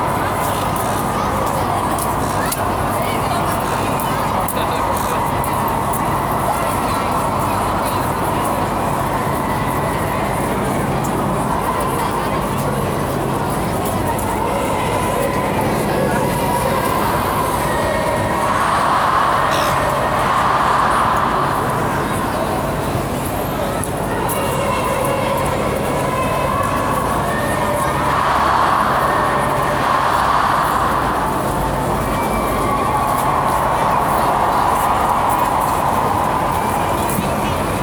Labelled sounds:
Silver Gull (Chroicocephalus novaehollandiae)
- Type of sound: call